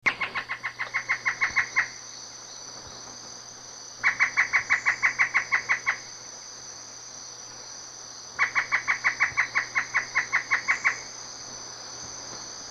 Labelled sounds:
Black-hooded Antshrike (Thamnophilus bridgesi)
- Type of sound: song
- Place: Estación Biológica Las Cruces, San Vito de Coto Brus, Puntarenas, Costa Rica